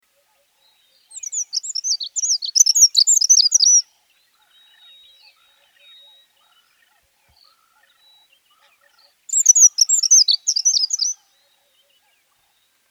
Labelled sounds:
Foxy Lark (Calendulauda alopex)
- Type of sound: song
- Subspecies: intercedens
- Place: Mega-Soda area, Oromia, Ethiopia
- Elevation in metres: 1500
- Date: 2015-12-21